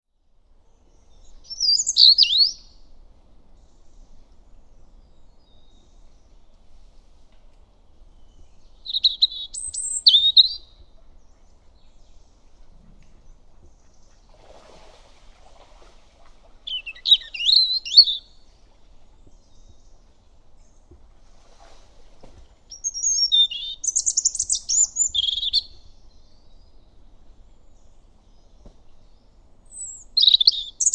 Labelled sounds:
European Robin (Erithacus rubecula)
- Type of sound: song
- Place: Sisalde, Ames, A Coruña, Galicia, Spain
- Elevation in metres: 30
- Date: 2022-10-02 12:00